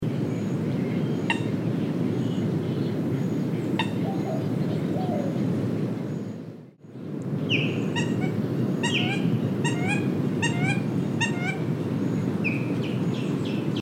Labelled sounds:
American Coot (Fulica americana)
- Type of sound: call
- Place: Humacao Nature Reserve, Puerto Rico
- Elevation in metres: 0
- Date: 2014-03-07 10:28